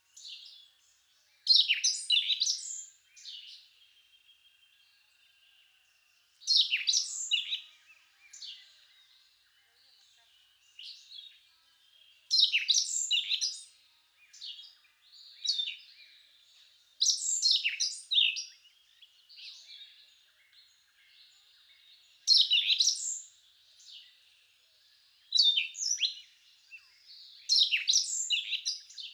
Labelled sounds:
Orange-billed Nightingale-Thrush (Catharus aurantiirostris)
- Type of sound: song